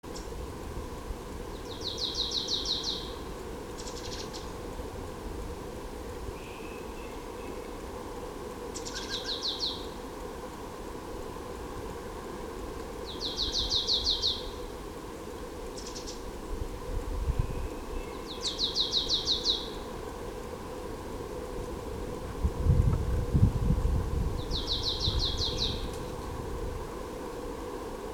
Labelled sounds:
Marsh Tit (Poecile palustris)
- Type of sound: song
- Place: Khasansky District, Primorsky Krai, Russian Federation
- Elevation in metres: 60
- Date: 2016-04-11 07:30